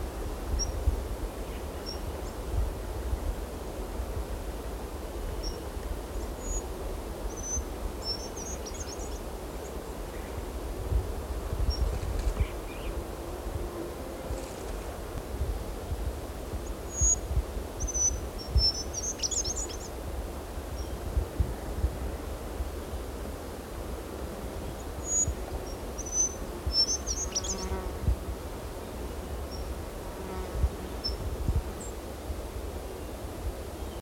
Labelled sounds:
Bluish Flowerpiercer (Diglossa caerulescens)